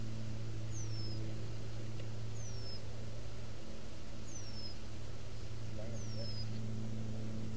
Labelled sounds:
Eurasian Penduline Tit (Remiz pendulinus)
- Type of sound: flight call
- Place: Herk-de-Stad, Limburg, Vlaanderen, Belgium
- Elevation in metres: 20
- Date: 2016-10-01 11:30